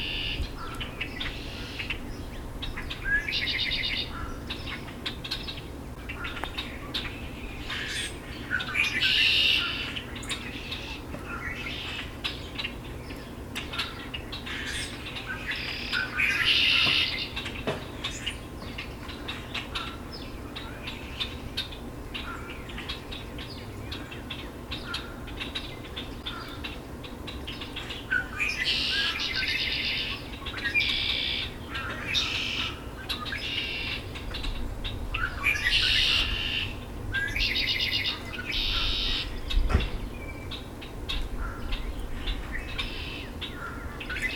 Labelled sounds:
Red-winged Blackbird (Agelaius phoeniceus)